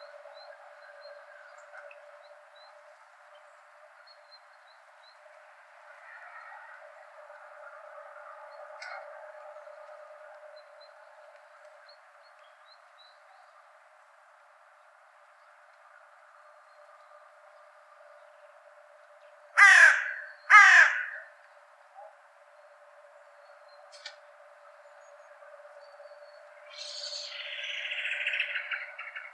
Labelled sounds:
Carrion Crow (Corvus corone)
- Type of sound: call